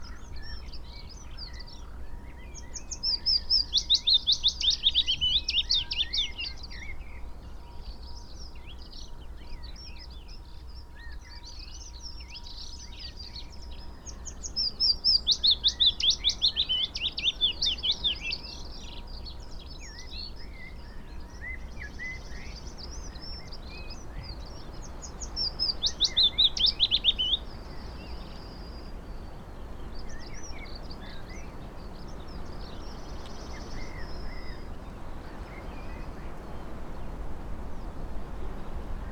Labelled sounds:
Willow Warbler (Phylloscopus trochilus)
- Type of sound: song
- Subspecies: trochilus
- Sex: male
- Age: adult
- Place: Ryedale District (near Helperthorpe), North Yorkshire, England, United Kingdom
- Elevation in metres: 80
- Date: 0020-04-19 06:56
- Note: Willow warber song ... xlr mics in SASS to Zoom H5 ... not filtered ... background noise ... SASS wedged in crook of tree ... taken from extended recording